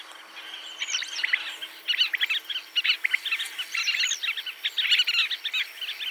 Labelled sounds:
Common Quail (Coturnix coturnix)
- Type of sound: song
- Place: Arles, Bouches-du-Rhône, Provence-Alpes-Côte d'Azur, France
- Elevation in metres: 0
- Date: 2017-07-06 20:00